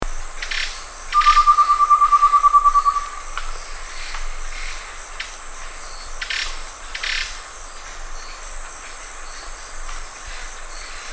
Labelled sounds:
Amazonian Pygmy Owl (Glaucidium hardyi)
- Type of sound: canto
- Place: Mutum - Transecto 7 - ME, Porto Velho-RO, Rondônia, Brazil
- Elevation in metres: 240
- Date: 2015-10-26 08:15